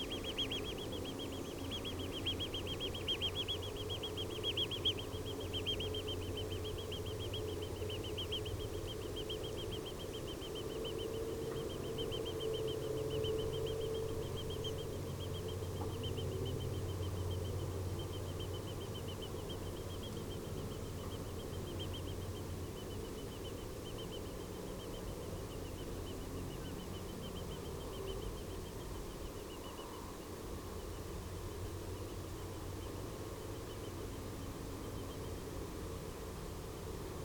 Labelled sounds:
Common Scoter (Melanitta nigra)